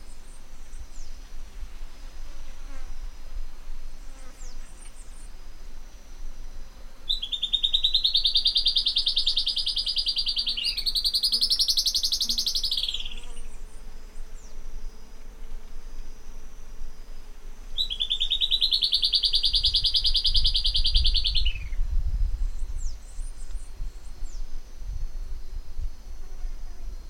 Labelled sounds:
Silvered Antbird (Sclateria naevia)